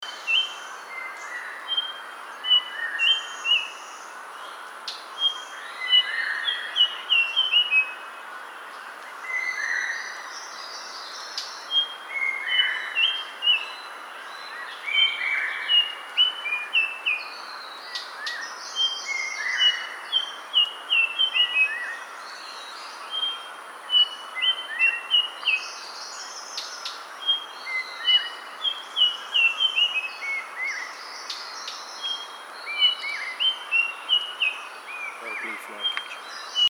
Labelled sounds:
Pale Blue Flycatcher (Cyornis unicolor)
- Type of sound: song
- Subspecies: unicolor
- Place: Eaglenest Wildlife Sanctuary, Arunachal Pradesh, India
- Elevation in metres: 1400
- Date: 2013-04-30 07:46